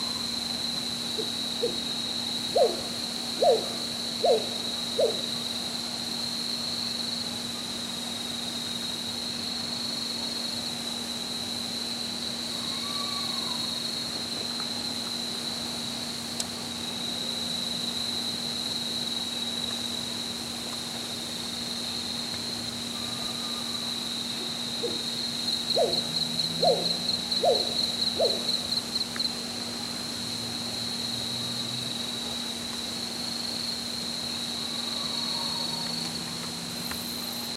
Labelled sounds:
Mottled Owl (Strix virgata)